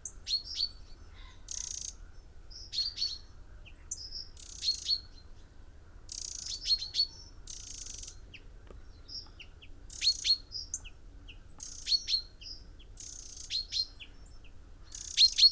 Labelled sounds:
Common Chaffinch (Fringilla coelebs)